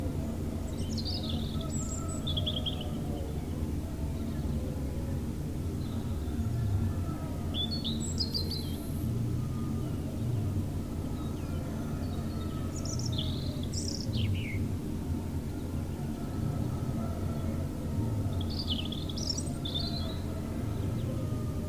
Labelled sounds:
European Robin (Erithacus rubecula)
- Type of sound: song
- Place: Loosbroek, Bernheze, Noord-Brabant, Netherlands
- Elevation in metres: 10
- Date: 2021-05-02 05:08